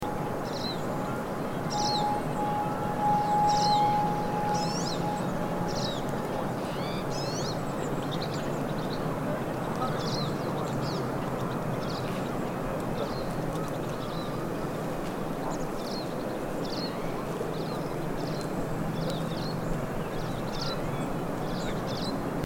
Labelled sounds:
Pine Siskin (Spinus pinus)
- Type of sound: call
- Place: Rocky Point Bird Observatory, Metchosin, Vancouver Island, BC, Canada
- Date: 2012-09-20 07:04
- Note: sound near end was BADO hitting ground Recorded on a Marantz PMD661 recorder using a Sennheiser ME66 microphone